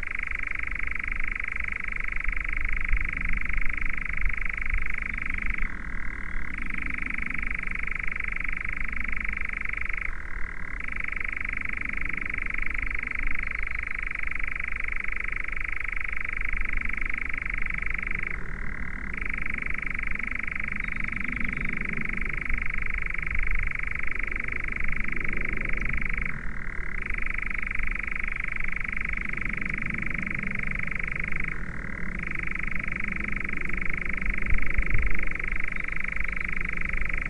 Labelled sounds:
European Nightjar (Caprimulgus europaeus)
- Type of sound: song